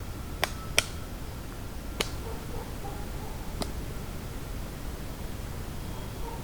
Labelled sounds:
European Nightjar (Caprimulgus europaeus)
- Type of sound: wing clapping
- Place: São Teotónio, Odemira, Beja, Portugal
- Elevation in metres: 110
- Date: 2020-05-06 23:30